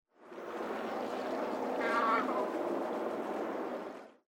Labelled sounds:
Pelagic Cormorant (Urile pelagicus)
- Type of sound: call
- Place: Imperial Beach Pier, San Diego County, California, United States
- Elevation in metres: 0
- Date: 2011-12-11 08:38
- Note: There were around 1/2 dozen birds at any time, coming and going from the end of the pier. A few were calling during brief interactions. I shamefully walked on pier without recorder, and then I noticed the Pelagic Cormorants which often hang out at the end of the pier making a lot of calls, which I've never heard them do before. I hurried back and got my recorder, but the helicopters took flight just before I reached the birds